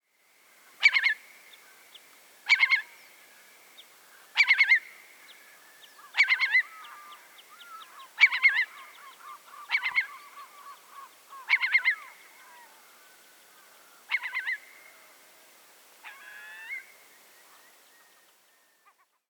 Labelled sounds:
Eurasian Curlew (Numenius arquata)
- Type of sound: alarm call
- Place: Iso Tolkansuo, Utajärvi, Pohjois-Pohjanmaa, Finland
- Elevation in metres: 130
- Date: 2021-07-14 05:45